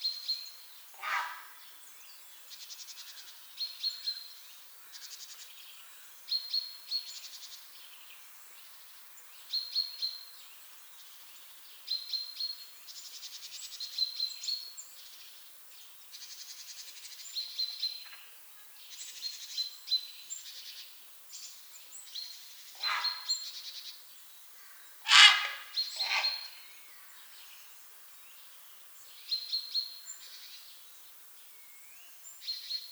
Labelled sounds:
Grey Heron (Ardea cinerea)
- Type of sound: call